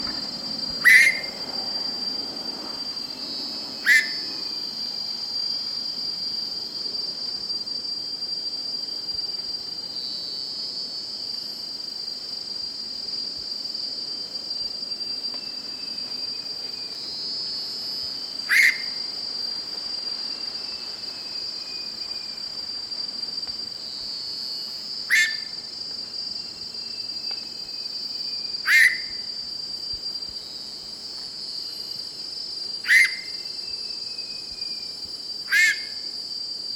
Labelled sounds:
Greater Racket-tailed Drongo (Dicrurus paradiseus)
- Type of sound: call
- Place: Central Catchment Nature Reserve, Singapore
- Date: 2020-07-06 09:32
- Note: Recorded around the same area as the other recording by me from the same day, about 2 hours apart. Possibly the same individual